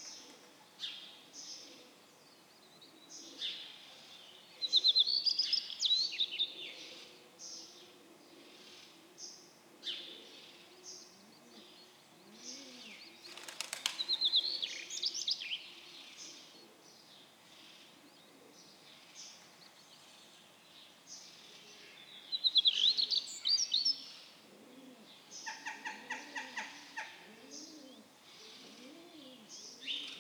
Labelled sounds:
Common Redstart (Phoenicurus phoenicurus)